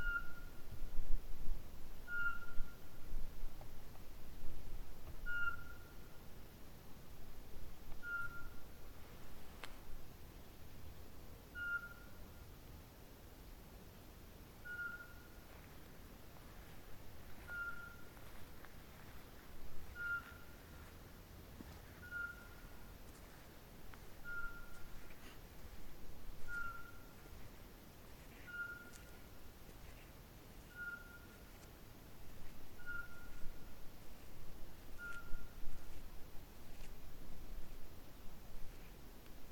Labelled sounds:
Eurasian Pygmy Owl (Glaucidium passerinum)